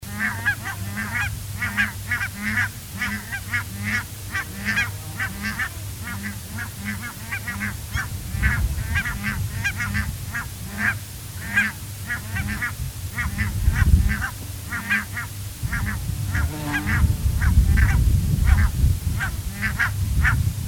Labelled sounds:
Barnacle Goose (Branta leucopsis)
- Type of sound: call
- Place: Hallands Väderö, Sweden
- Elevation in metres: 5
- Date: 2018-05-17 13:10
- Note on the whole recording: Continuous scold by single when calling pair lands nearby. The single eventually chased the pair off